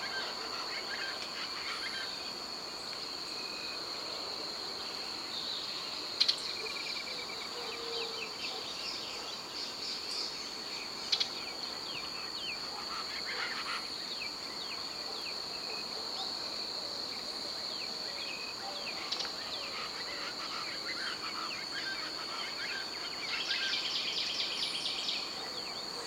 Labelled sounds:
Plain Chachalaca (Ortalis vetula)
- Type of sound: song